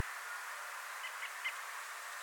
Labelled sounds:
Common Moorhen (Gallinula chloropus)
- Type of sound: flight call
- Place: Maarn, Utrechtse Heuvelrug, Utrecht, Netherlands
- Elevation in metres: 10
- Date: 2018-07-11 01:00